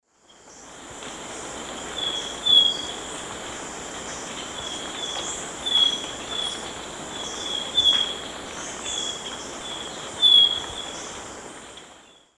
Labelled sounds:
Blue-naped Chlorophonia (Chlorophonia cyanea)
- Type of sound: calls
- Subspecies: longipennis
- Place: Napo: km 11.6 Narupa-Loreto road, Ecuador
- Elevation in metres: 1350